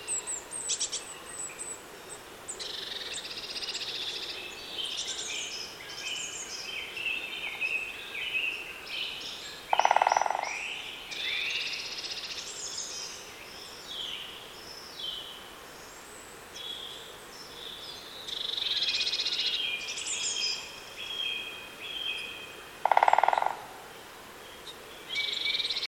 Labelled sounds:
Great Spotted Woodpecker (Dendrocopos major)